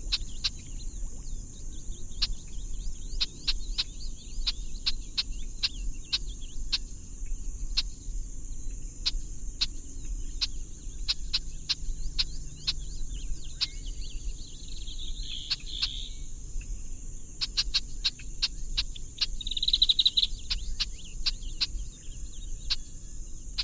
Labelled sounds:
Red-winged Blackbird (Agelaius phoeniceus)
- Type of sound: call